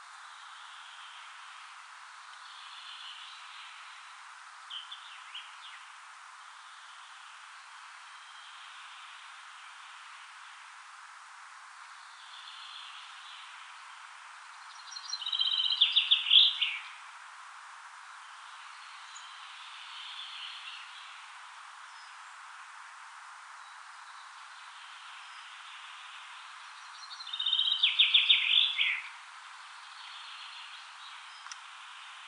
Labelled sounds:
Common Chaffinch (Fringilla coelebs)
- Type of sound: song